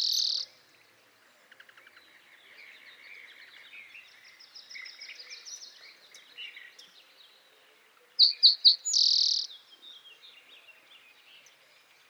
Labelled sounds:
Spotted Towhee (Pipilo maculatus)
- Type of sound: song